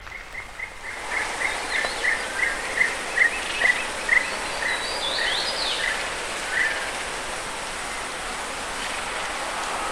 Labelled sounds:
Lesser Ground Cuckoo (Morococcyx erythropygus)
- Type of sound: song
- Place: Canyon del Sumidero, Chiapas, Mexico
- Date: 2003-04-15 12:00
- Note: ID certainty 100%. (Archiv. tape 167 side B track 37 seq. A)